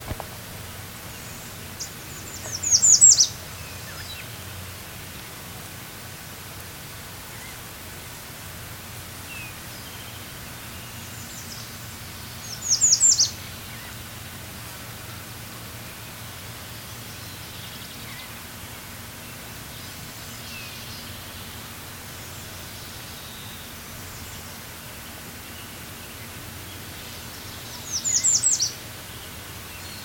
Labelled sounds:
American Redstart (Setophaga ruticilla)
- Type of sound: song
- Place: Sandy Hook, Monmouth Co., NJ, United States
- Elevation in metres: 0
- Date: 2020-05-15 07:00